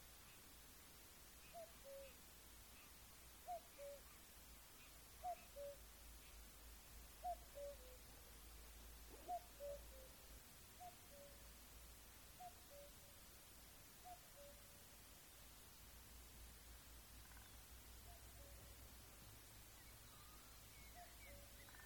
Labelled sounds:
Common Cuckoo (Cuculus canorus)
- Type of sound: call, song
- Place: Niedersachsen, Germany
- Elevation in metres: 90
- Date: 2021-05-29 06:41